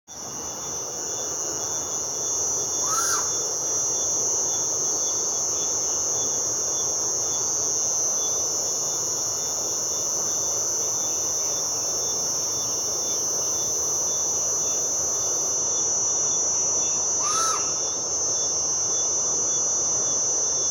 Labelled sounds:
Spectacled Owl (Pulsatrix perspicillata)
- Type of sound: call
- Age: juvenile
- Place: Finca El Placer, El Rosario, Caldas, Colombia
- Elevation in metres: 1300
- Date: 2022-12-12 18:30